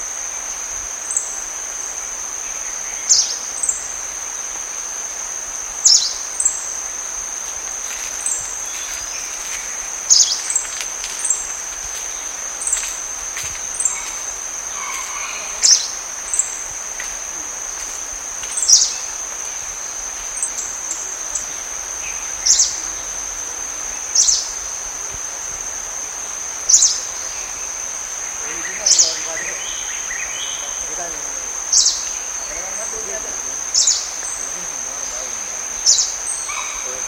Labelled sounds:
Green Warbler (Phylloscopus nitidus)
- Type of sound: call
- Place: Sinharaja, Sri Lanka
- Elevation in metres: 650
- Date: 2015-11-11 06:30